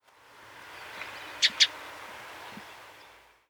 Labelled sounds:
Eurasian Tree Sparrow (Passer montanus)
- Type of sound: flight call
- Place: Holm, Bindal, Nordland, Norway
- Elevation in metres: 20
- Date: 2021-06-05 12:15